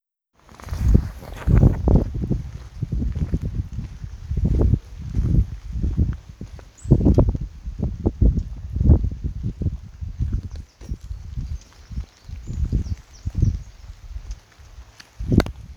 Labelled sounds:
Dusky Warbler (Phylloscopus fuscatus)
- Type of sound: call
- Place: Flamborough Head, East Yorkshire, UK, United Kingdom
- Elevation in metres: 40
- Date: 2022-10-21 08:49